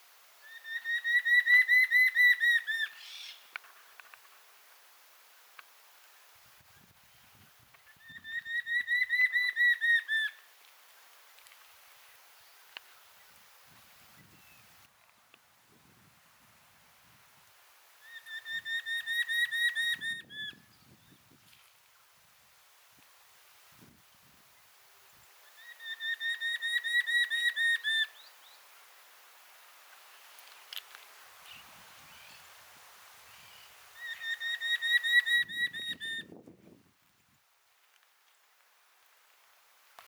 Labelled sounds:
Red-billed Scythebill (Campylorhamphus trochilirostris)
- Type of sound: call